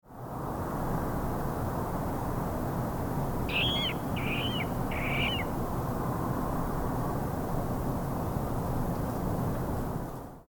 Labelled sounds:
Water Rail (Rallus aquaticus)
- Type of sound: nocturnal flight call
- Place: Pihlajamäki, Helsinki, Uusimaa, Finland
- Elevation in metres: 40
- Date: 2020-04-14 01:56